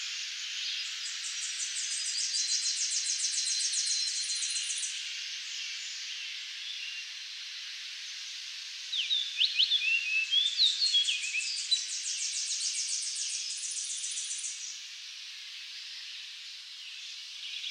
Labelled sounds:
Red Fox Sparrow (Passerella iliaca)
- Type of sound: song